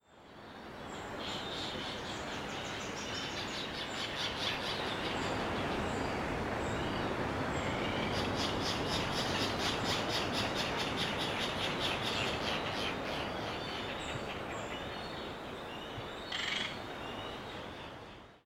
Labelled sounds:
White Tern (Gygis alba)
- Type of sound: call
- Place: S shore Aride Is., Seychelles
- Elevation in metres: 20
- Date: 2019-10-23 10:30